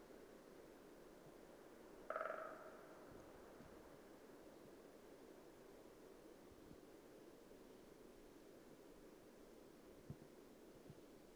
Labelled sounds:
Great Spotted Woodpecker (Dendrocopos major)
- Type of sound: drumming